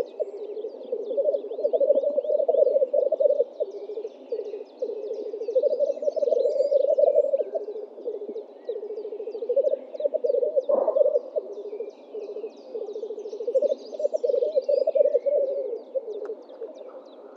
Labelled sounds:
Black Grouse (Lyrurus tetrix)
- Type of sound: song